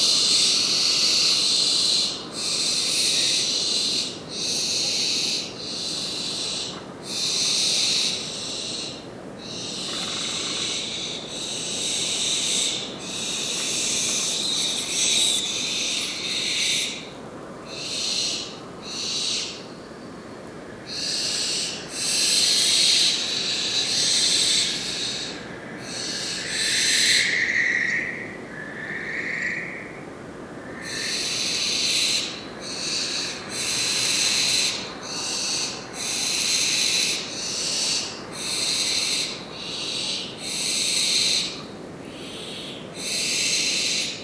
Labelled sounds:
Western Barn Owl (Tyto alba)